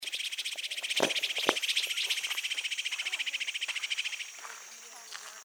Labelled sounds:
Forbes's Blackbird (Anumara forbesi)
- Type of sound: flight call
- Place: Tamandaré, Pernambuco, Brazil
- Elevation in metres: 40
- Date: 2013-01-10 06:00
- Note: Flight vocalizations from a small group as they flew from small trees along a drainage amid sugarcane fields